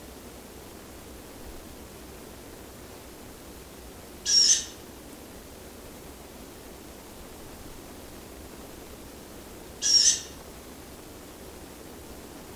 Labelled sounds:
Tawny Owl (Strix aluco)
- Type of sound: begging call